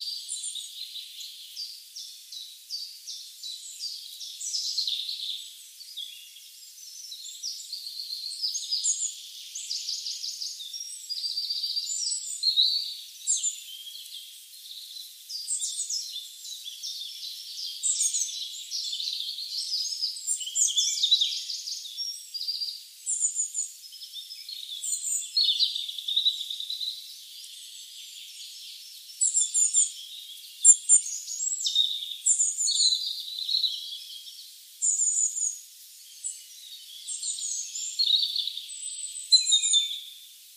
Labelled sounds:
Coal Tit (Periparus ater)
- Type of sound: call
- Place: Siebentischwald, Augsburg, Bavarian Swabia, Bavaria, Germany
- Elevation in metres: 500
- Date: 2014-05-21 08:30
- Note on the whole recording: Family of Coal Tits -- in mixed forest - sound was trapped